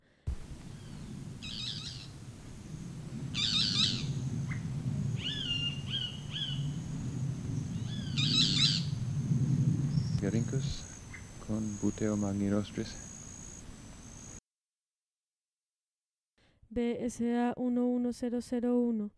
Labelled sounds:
Boat-billed Flycatcher (Megarynchus pitangua)
- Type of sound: song
- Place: Meta, Guamal, Hacienda Mozambique, Colombia
- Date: 1993-01-19